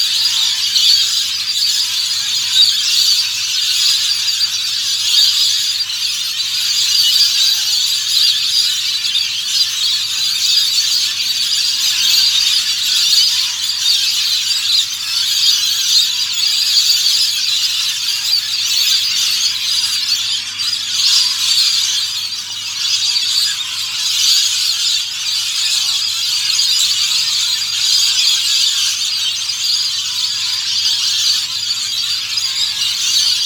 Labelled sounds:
Red-collared Lorikeet (Trichoglossus rubritorquis)
- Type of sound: call